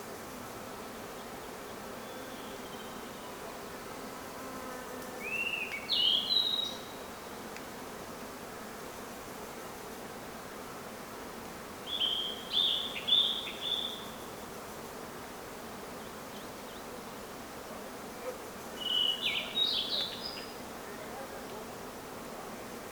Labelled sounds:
Yellow-rumped Flycatcher (Ficedula zanthopygia)
- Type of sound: song